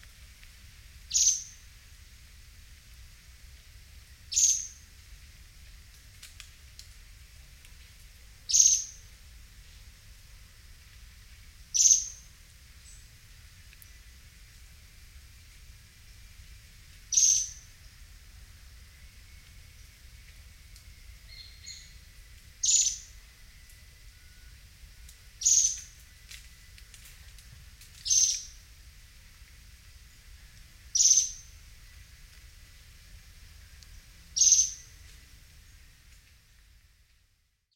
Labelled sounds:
Ochre-breasted Foliage-gleaner (Anabacerthia lichtensteini)
- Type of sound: song